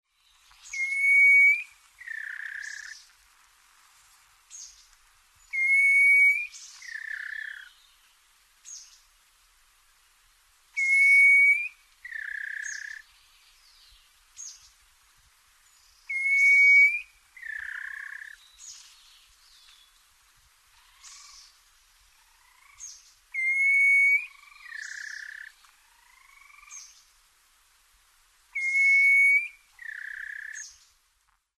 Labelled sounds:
Muisca Antpitta (Grallaria rufula)
- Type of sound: whistle-purr
- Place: Bogota, Quebrada la Vieja, Colombia
- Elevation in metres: 2850
- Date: 2002-09-15 7:00
- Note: Bird seen at 2 meters